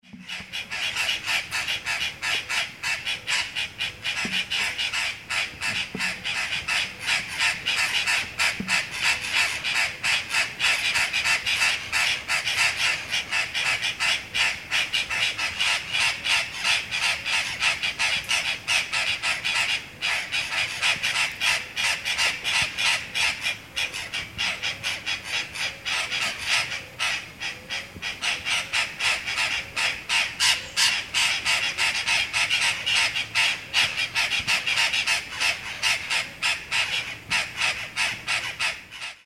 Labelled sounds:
Purplish Jay (Cyanocorax cyanomelas)
- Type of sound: call
- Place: Eldorado, Mato Grosso do Sul state, Brazil
- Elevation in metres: 340
- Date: 2008-12-12 17:35